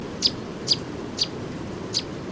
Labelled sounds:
Tickell's Leaf Warbler (Phylloscopus affinis)
- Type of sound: call
- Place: Huzhu Mountains, Qinghai, China
- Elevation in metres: 3150
- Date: 2016-06-17 07:30